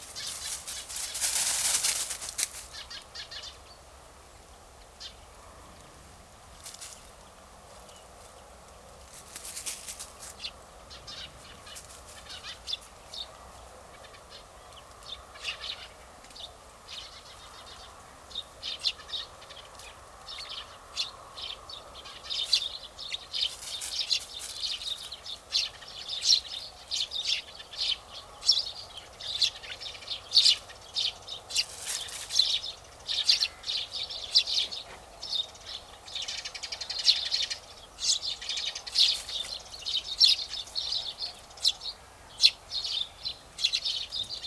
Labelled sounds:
Eurasian Tree Sparrow (Passer montanus)
- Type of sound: call